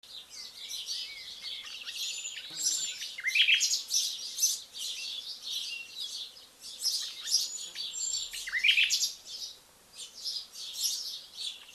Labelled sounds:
House Sparrow (Passer domesticus)
- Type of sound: alarm call, begging call, call, flight call
- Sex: female, male
- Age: juvenile
- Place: cerca del pantano de la minilla, sevilla, andalucía, Spain
- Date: 2016-06-02
- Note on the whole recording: Parte 11 de 31. Una jornada en una colonia de cría de gorrión común ubicada en el puente que cruza un pequeño arroyo en el campo cerca de una explotación de ganado vacuno. Junto a los gorriones se oyen en segundo plano las especies forestales que comparten este hábitat y también el macho residente de ruiseñor común que vive en la orilla del este arroyo. De vez en cuándo algún depredador hace que todas las aves de la zona prorrumpan en llamadas de alarma. Algún mugido esporádico denota la cercanía de las vacas de esta explotación